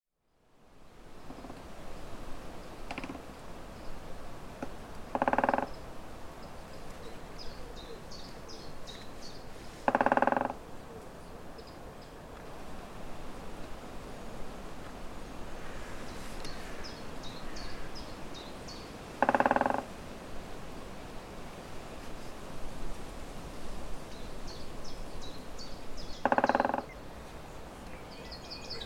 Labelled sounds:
Great Spotted Woodpecker (Dendrocopos major)
- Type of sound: call
- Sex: male
- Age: adult
- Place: Ireland, Ards and North Down, Northern Ireland, United Kingdom
- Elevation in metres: 60
- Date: 2020-05-16 08:30
- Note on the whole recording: As well as drumming and (at the end of the clip) a flight call from a Great Spotted Woodpecker, other species are nicely recorded in the sequence. Here is the list: GREAT SPOTTED WOODPECKER drums seven times. Note how the resonance of some drums change, especially the final two - because the bird moves to a different piece of tree trunk. The woodpecker can also be heard tapping [0:57] and then it flies a short distance, giving its rather manic 'roving' call as it does so [1:33]. CHIFFCHAFF sings at 0:07, 0:16, 0:23. CHAFFINCH sings at 0:28, 0:37 and a few more times. WILLOW WARBLER sings at 0:31 and 1:02. LONG-TAILED TIT calls from 0:44 until the 55th second. BLACKCAP sings at 0:57, 1:05, 1:11, 1:16, 1:26 and 1:31. DUNNOCK sings at 1:20. Also in the background - Wren, Moorhen (one call) and Woodpigeon